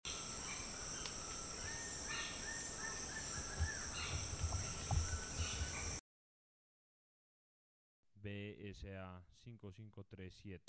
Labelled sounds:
Mouse-colored Antshrike (Thamnophilus murinus)
- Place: PNN Chiribiquete, cunaré- Amú, Colombia
- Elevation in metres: 350
- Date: 2001-01-02